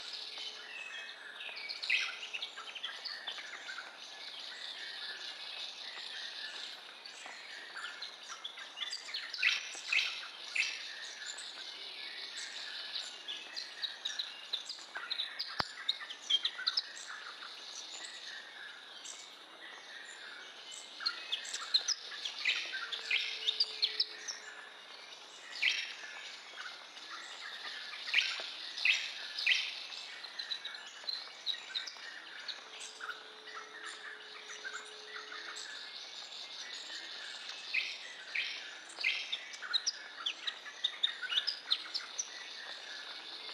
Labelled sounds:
Common Square-tailed Drongo (Dicrurus ludwigii)
- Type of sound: song